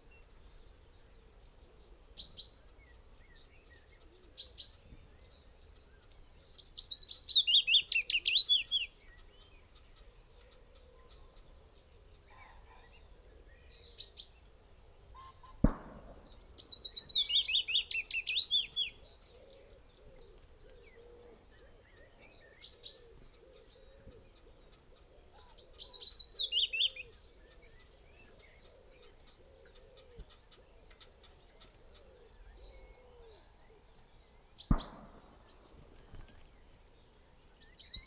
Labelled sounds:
Willow Warbler (Phylloscopus trochilus)
- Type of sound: song